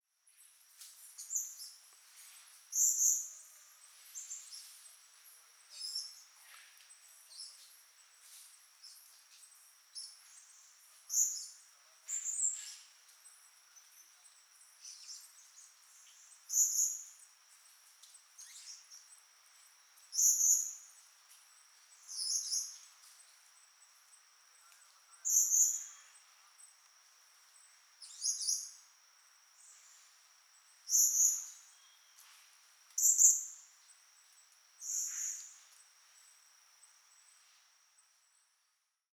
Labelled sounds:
Vernal Hanging Parrot (Loriculus vernalis)
- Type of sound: call
- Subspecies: vernalis
- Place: Chidiya Tapu, South Andaman, Andaman and Nicobar Islands, India
- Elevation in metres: 60
- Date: 2022-12-11 10:30